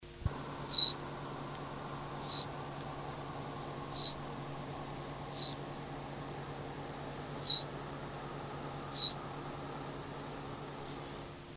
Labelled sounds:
Band-winged Nightjar (Systellura longirostris)
- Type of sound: song
- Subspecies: atripunctata
- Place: Lima: Santa Eulalia Valley 3700 m, Peru
- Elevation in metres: 3700
- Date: 1983-11-11